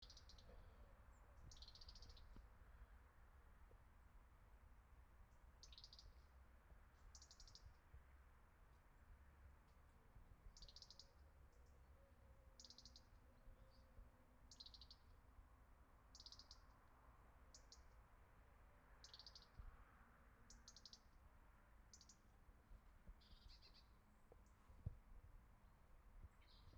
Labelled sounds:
European Robin (Erithacus rubecula)
- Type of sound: call
- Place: Morlaas, Pyrénées-Atlantiques, Aquitaine-Limousin-Poitou-Charentes, France
- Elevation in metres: 340
- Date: 2016-12-20 16:00